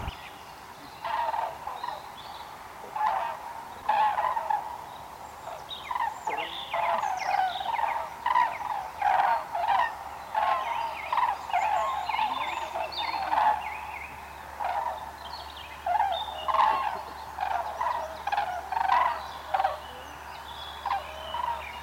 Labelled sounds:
Common Crane (Grus grus)
- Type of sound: flight call
- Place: Réserve Nationale de Chasse et de Faune Sauvage du Lac du Der-Chantecoq (near Giffaumont-Champaubert), Marne, Champagne-Ardenne, France
- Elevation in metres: 130
- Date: 1994-03-11 14:00